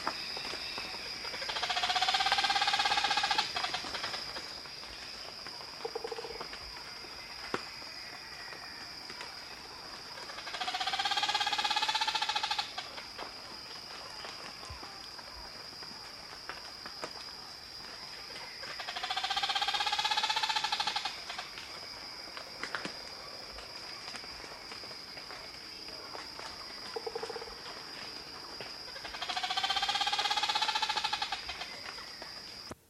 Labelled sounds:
Peruvian Recurvebill (Syndactyla ucayalae)
- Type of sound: song